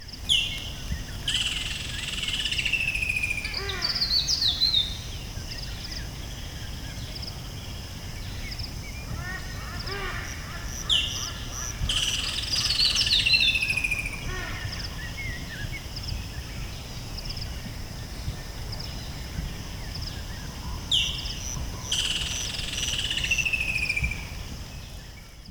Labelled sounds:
Woodland Kingfisher (Halcyon senegalensis)
- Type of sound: song
- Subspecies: senegalensis
- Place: Botanical Gardens Entebbe, Wakisso District, Uganda
- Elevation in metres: 1100
- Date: 2013-06-09 08:30